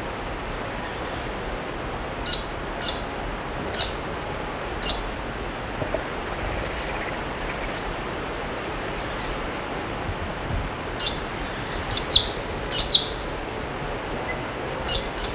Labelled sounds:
Coleto (Sarcops calvus)
- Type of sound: call